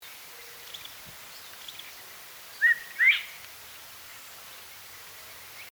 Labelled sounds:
Crested Bobwhite (Colinus cristatus)
- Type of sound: song
- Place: Riohacha, La Guajira, Colombia
- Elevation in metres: 10
- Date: 2019-10-22 07:30
- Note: About 25m away in desert scrub